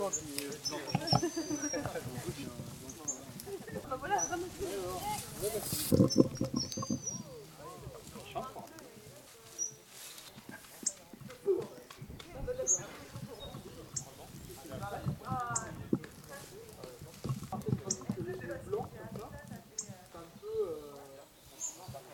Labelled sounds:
Hawfinch (Coccothraustes coccothraustes)
- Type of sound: song
- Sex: male
- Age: adult
- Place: Creys-Mépieu, Isère, Auvergne-Rhône-Alpes, France
- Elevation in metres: 260
- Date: 2021-03-19 14:00